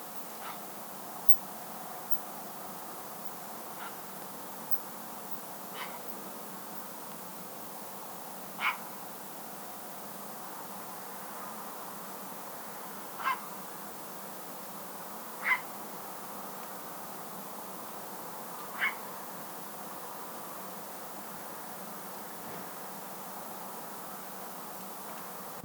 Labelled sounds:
Grey Heron (Ardea cinerea)